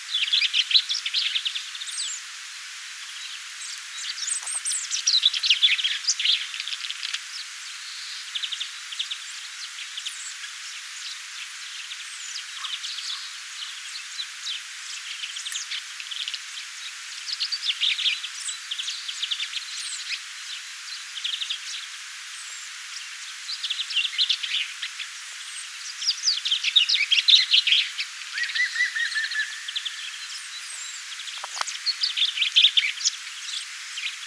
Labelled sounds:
Common Chaffinch (Fringilla coelebs)
- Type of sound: song
- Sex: male
- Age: adult
- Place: Strängnäs Municipality, Södermanland County, Sweden
- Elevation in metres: 20
- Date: 2024-03-19 15:30